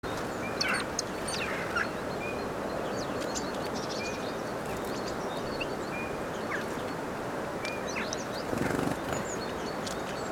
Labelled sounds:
Eurasian Bullfinch (Pyrrhula pyrrhula)
- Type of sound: call
- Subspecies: ssp
- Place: Cheboksary, gorod Cheboksary, Республика Чувашская - Чувашия, Russian Federation
- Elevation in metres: 190
- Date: 2015-02-22 10:00